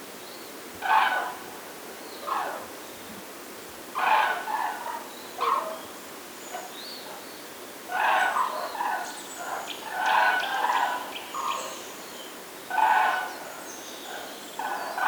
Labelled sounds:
Common Crane (Grus grus)
- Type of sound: flight call